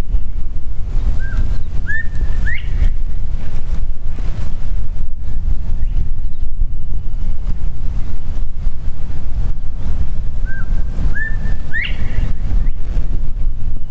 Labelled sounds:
Northern Bobwhite (Colinus virginianus)
- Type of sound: song